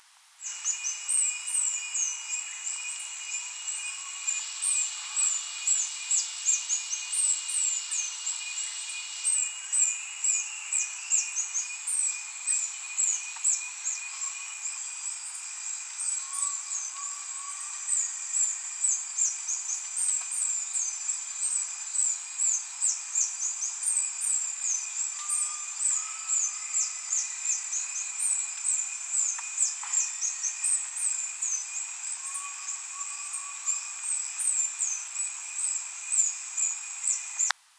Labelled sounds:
Reddish Hermit (Phaethornis ruber)
- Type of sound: call
- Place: Cocha Cashu Biological Station, Manu National Park, Peru
- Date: 2001-09-25
- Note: long series of high-pitched calls. Habitat: Evergreen lowland forest, Flood plain forest. Ref: CC11A254